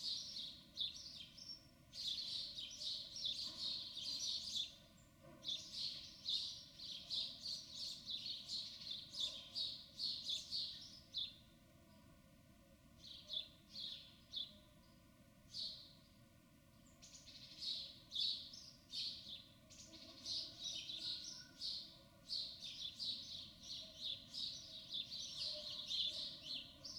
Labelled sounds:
House Sparrow (Passer domesticus)